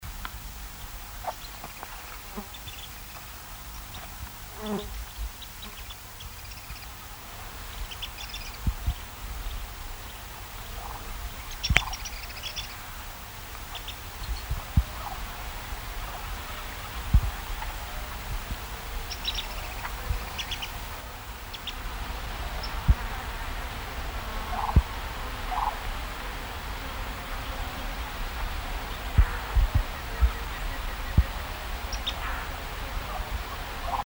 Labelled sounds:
Chestnut Piculet (Picumnus cinnamomeus)
- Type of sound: call
- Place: Sabana Grande (aprox 20 km al W de la ciudad de Riohacha), Municipio Riohacha, La Guajira, Colombia
- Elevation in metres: 3
- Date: 2000-11-01